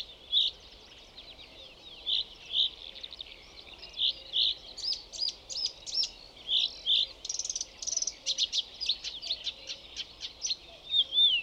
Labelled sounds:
Blyth's Reed Warbler (Acrocephalus dumetorum)
- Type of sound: song